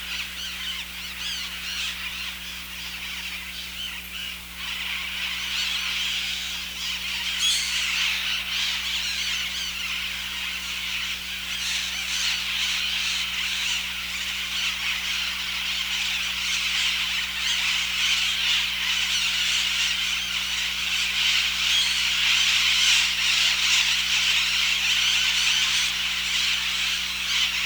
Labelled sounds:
Blue-crowned Parakeet (Thectocercus acuticaudatus)
- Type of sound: flight call